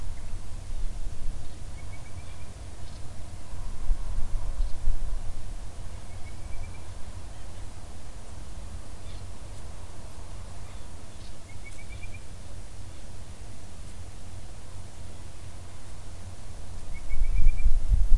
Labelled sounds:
Red-browed Pardalote (Pardalotus rubricatus)
- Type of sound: song
- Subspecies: rubricatus
- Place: Native Gap Conservation Reserve (near Anmatjere), Central Desert Shire, Northern Territory, Australia
- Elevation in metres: 650
- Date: 2017-05-13 07:39
- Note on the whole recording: From a longer ARU recording. Crested Pigeons present mostly as wing sounds